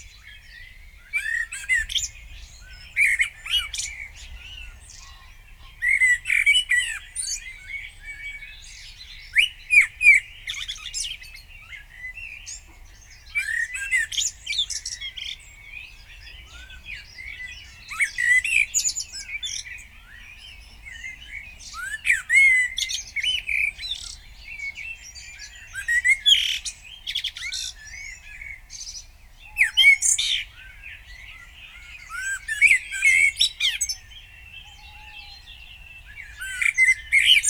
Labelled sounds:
Common Blackbird (Turdus merula)
- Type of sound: song